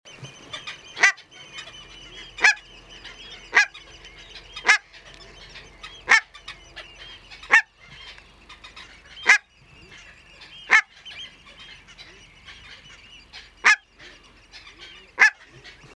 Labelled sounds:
Barnacle Goose (Branta leucopsis)
- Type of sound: alarm call
- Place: Cromdail, Srath Spè, Na Gàidhealtachd, United Kingdom
- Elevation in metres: 200
- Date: 2021-05-26 21:16